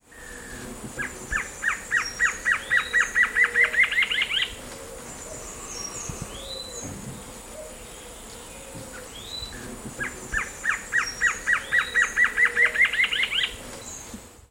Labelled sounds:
Black-crested Antshrike (Sakesphorus canadensis)
- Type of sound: song
- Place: Los Llanos, Apure, Venezuela
- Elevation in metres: 90
- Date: 2012-04-30 00:00